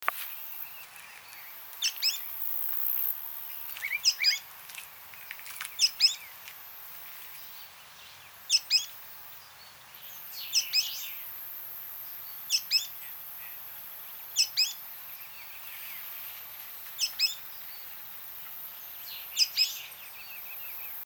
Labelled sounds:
Sooty-fronted Spinetail (Synallaxis frontalis)
- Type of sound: call
- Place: Buenos Aires, Comuna 1, Buenos Aires, Argentina
- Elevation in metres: 10
- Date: 2017-09-12 10:30
- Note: Sooty-fronted Spinetail calling from bushes that are on the north side of Costanera Sur Ecological Reserve in Buenos Aires, with Rio de la Plata about 20 meters behind the bushes. Several Spinetails have been called from this row of bushes, with this Spinetail calling from an exposed branch. Sunny day with mild breezes, temperatures about 16 degrees